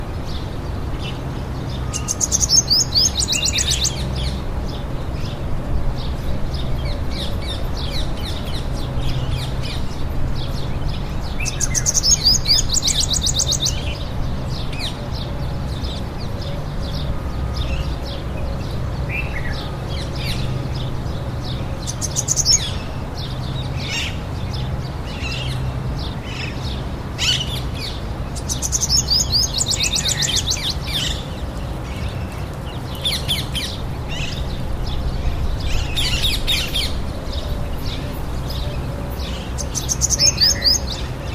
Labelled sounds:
Purple Sunbird (Cinnyris asiaticus)
- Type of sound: song
- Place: Mushreef Palace Gardens, United Arab Emirates
- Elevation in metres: 10
- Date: 2014-06-18 18:30
- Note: Male singing in Ghaf Prosopis cinerarea tree just overhead. Coming closer in response to pishing but not responding to that by singing back